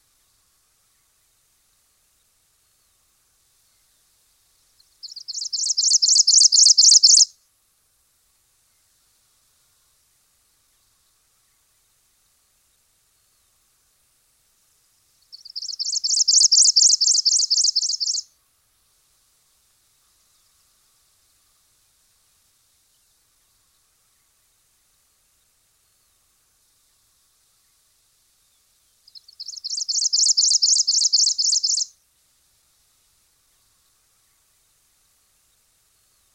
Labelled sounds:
Carbonated Sierra Finch (Porphyrospiza carbonaria)
- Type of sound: song
- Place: Alrededores de Puerto Madryn, Chubut, Argentina
- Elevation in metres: 15
- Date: 2003-11-30
- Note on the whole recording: Display in flight